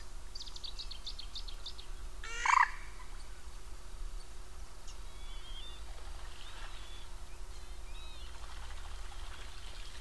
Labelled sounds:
Common Moorhen (Gallinula chloropus)
- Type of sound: call